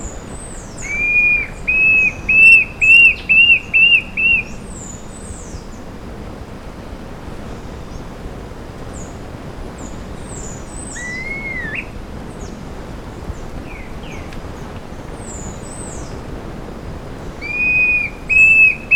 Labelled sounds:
Tufted Antshrike (Mackenziaena severa)
- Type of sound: song
- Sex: male
- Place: Parque Natural Augusto Rushi, São José dos Campos, SP, Brazil
- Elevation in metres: 750
- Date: 2016-12-27 07:30